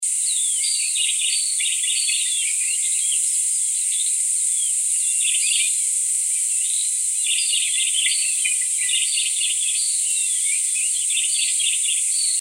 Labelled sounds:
Bar-throated Apalis (Apalis thoracica)
- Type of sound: call
- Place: Chowo Forest patch, Nyika NP, Malawi
- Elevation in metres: 2200
- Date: 2017-12-17 08:00